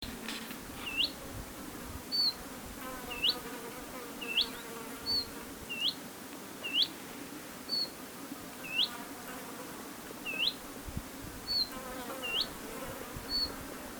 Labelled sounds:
Common Chiffchaff (Phylloscopus collybita)
- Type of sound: call
- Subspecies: tristis
- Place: Zhalagash District, Kyzylorda Province, Kazakhstan
- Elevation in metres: 100
- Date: 2014-05-02 15:00